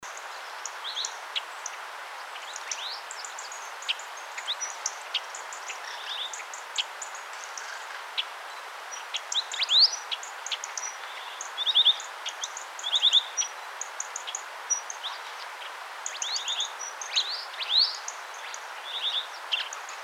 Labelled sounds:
Long-tailed Minivet (Pericrocotus ethologus)
- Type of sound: call
- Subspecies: laetus
- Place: Chhume lodge, Bhutan
- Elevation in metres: 2900
- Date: 2019-11-12 07:06
- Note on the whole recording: A flock of 6-8 birds moving through a row of Alder(?) trees